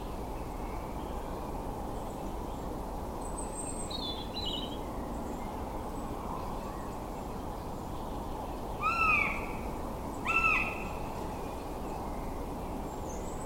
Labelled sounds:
Northern Goshawk (Accipiter gentilis)
- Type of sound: call